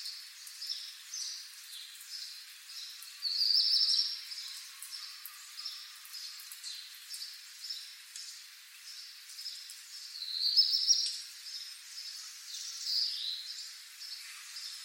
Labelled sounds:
Black Redstart (Phoenicurus ochruros)
- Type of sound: song